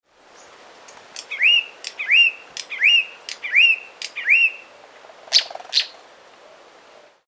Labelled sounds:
Black-backed Puffback (Dryoscopus cubla)
- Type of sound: call, song
- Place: Kalwelwa area, Mwinilunga, North-Western province, Zambia
- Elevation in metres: 1400
- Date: 2020-07-01